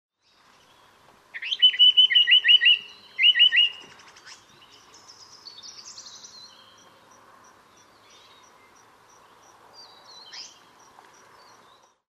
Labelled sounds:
African Paradise Flycatcher (Terpsiphone viridis)
- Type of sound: call, song
- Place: Ladysmith area, Kwazulu-Natal, South Africa
- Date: 2014-10-26 11:00